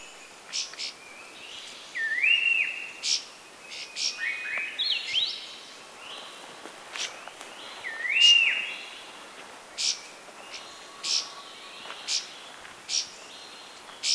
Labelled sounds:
Chestnut-crowned Laughingthrush (Trochalopteron erythrocephalum)
- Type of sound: song
- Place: below Lama Camp, India
- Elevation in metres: 2200
- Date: 2017-03-02 06:15
- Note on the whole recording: A few birds in bushes along the road, on north slope below the camp at km 12